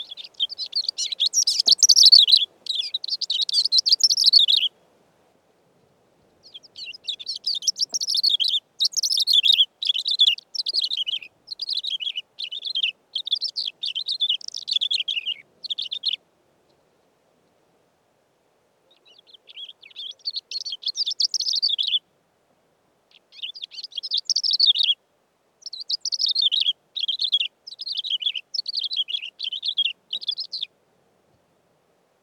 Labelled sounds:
Cape Grassbird (Sphenoeacus afer)
- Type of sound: song
- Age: adult
- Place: Makana Local Municipality (near Grahamstown), Western District, Eastern Cape, South Africa
- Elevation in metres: 700
- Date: 2021-04-16 06:30
- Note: Bird seen singing from the top of a small bush on the top of a mountain in the early morning in autumn